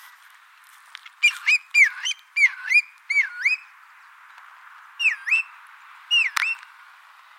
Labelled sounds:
Bristle-thighed Curlew (Numenius tahitiensis)
- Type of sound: flight call
- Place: Kahuku, Honolulu County, Hawaii, United States
- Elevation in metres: 0
- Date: 2014-12-27 08:00